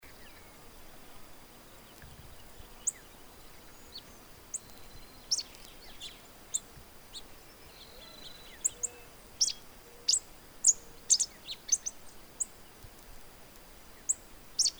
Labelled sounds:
Botteri's Sparrow (Peucaea botterii)
- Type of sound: song
- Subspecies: arizonae
- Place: Buenos Aires National Wildlife Refuge, Pima County, Arizona, United States
- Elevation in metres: 1100
- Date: 2011-08-17 18:44
- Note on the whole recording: 3rd cut of this individual as divided; I don't know if this is endless song or endless calling or just chatter! It does work up into the regular song at times